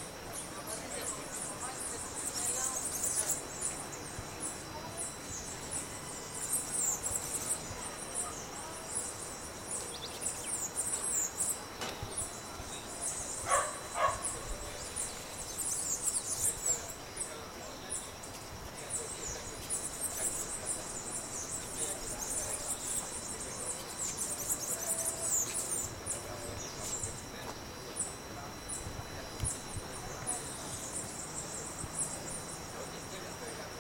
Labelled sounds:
Bananaquit (Coereba flaveola)
- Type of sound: song